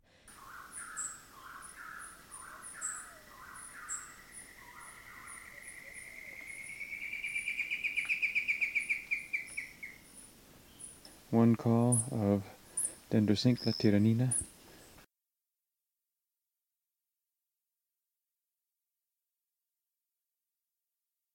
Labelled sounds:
Tyrannine Woodcreeper (Dendrocincla tyrannina)
- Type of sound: song
- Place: Nariño, Ricaurte, Reserva Natural La Planada, Al sur de Ricaurte, Colombia
- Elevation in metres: 1800
- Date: 1992-06-04